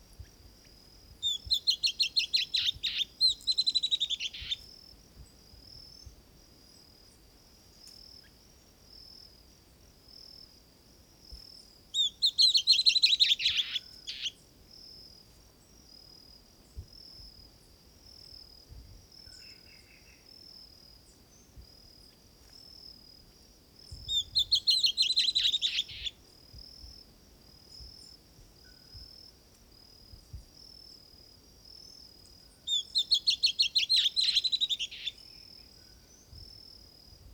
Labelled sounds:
Bertoni's Antbird (Drymophila rubricollis)
- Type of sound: song
- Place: Salesópolis, São Paulo, Brazil
- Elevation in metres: 800
- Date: 2017-08-26 10:00